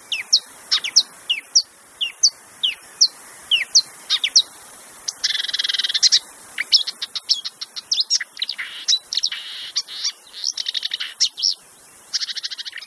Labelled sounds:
Marsh Warbler (Acrocephalus palustris)
- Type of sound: song